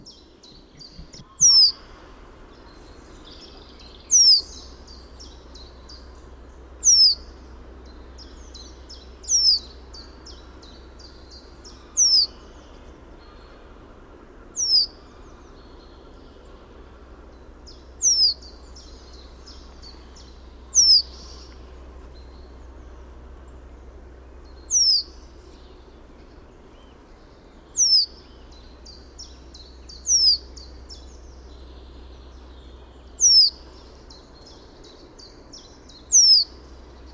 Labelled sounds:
Common Reed Bunting (Emberiza schoeniclus)
- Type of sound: alarm call
- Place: Elleholm, Ekholmen, Blekinge, Sweden
- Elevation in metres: 0
- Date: 2021-03-31 17:30